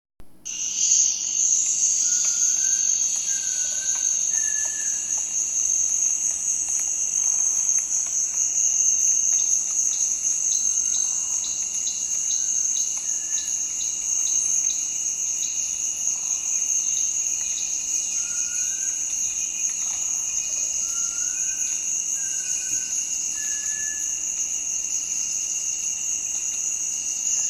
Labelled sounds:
Finsch's Rufous Thrush (Stizorhina finschi)
- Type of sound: song
- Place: Parc National de la Forêt du Banco, Abidjan, Ivory Coast
- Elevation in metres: 30
- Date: 2021-04-18 08:30